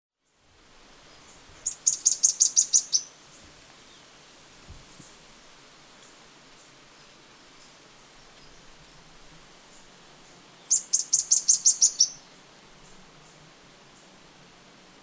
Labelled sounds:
Streaked Xenops (Xenops rutilans)
- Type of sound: song
- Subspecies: heterurus
- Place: Wildsumaco, 5km NW Guagua Sumaco, Napo, Ecuador
- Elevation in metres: 1450
- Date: 2011-01-25 11:15
- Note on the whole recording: Roadside in secondary forest, with flock